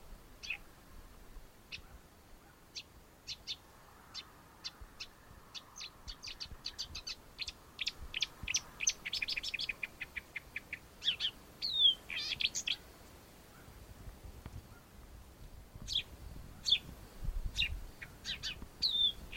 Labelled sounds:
Marsh Warbler (Acrocephalus palustris)
- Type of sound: song